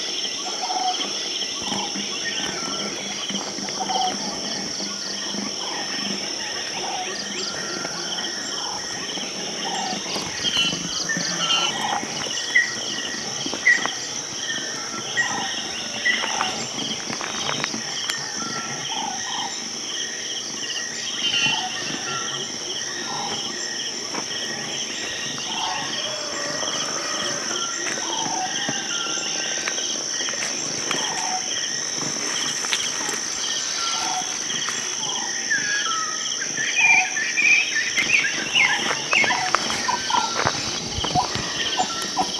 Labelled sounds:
Oriental Scops Owl (Otus sunia)
- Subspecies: modestus
- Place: Shyam Nagar, North Andaman Islands India, India
- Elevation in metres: 18
- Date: 2022-03-19 04:45
- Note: Two or three birds heard